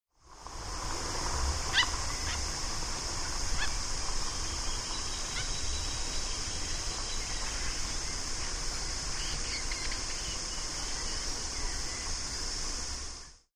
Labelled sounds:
Black Dwarf Hornbill (Horizocerus hartlaubi)
- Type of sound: call
- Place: Bobiri Butterfly Reserve, Ghana
- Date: 2022-03-12 15:30
- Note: Call of an adult near its nest cavity, and answering of pulli